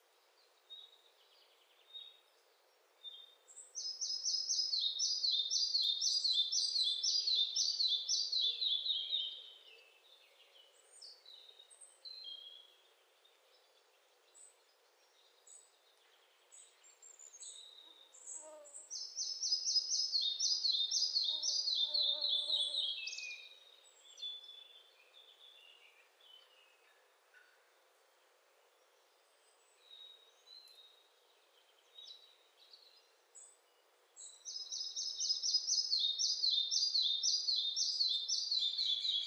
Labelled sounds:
Red-breasted Flycatcher (Ficedula parva)
- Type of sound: call, song
- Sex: male
- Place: Oder-Spree (near Storkow), Brandenburg, Germany
- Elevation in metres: 60
- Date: 2023-05-31 09:51